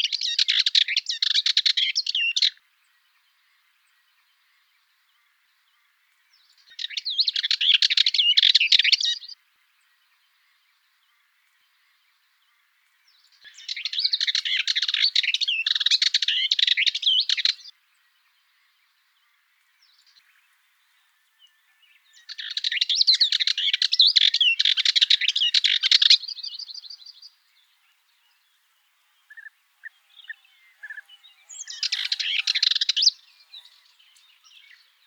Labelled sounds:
Eastern Subalpine Warbler (Curruca cantillans)
- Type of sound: song